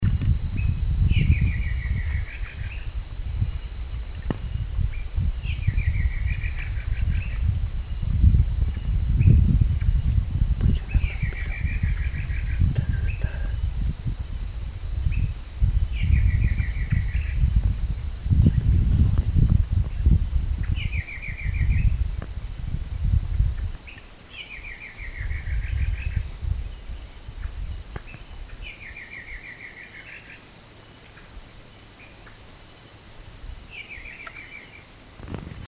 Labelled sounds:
Pale-breasted Thrush (Turdus leucomelas)
- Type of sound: song
- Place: San Luis de Gaceno_Cuchilla de San Agustin, Colombia
- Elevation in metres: 1200
- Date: 2010-11-11 08:00